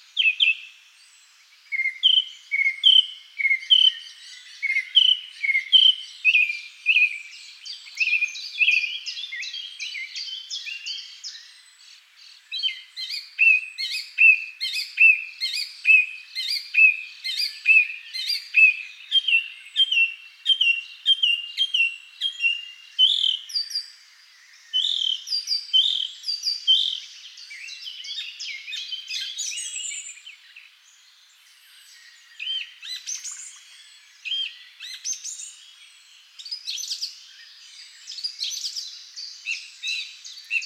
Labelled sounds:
Song Thrush (Turdus philomelos)
- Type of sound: song